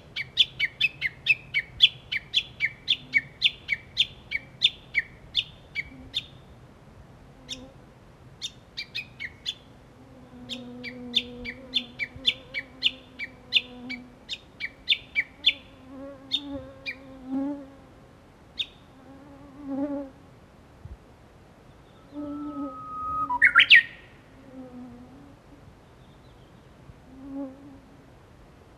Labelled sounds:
Japanese Bush Warbler (Horornis diphone)
- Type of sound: song